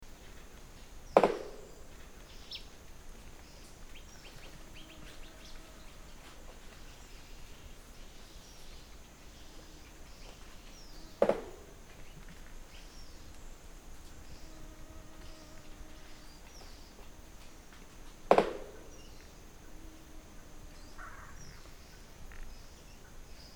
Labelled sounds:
Crimson-bellied Woodpecker (Campephilus haematogaster)
- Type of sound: drumming
- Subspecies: splendens
- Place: Rio Silanche, Pedro Vicente Maldonado, Pichincha, Ecuador
- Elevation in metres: 450
- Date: 2010-11-19 13:00
- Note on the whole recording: male drumming; this is the more typical double knock drum